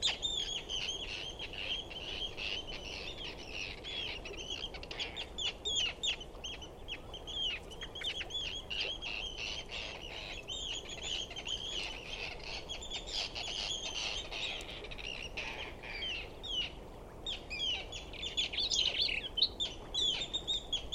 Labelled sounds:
Arctic Tern (Sterna paradisaea)
- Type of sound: call